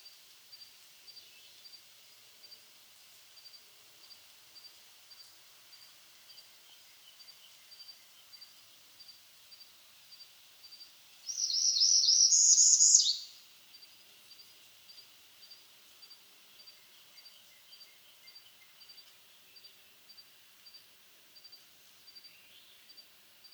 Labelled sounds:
Northern Parula (Setophaga americana)
- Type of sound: song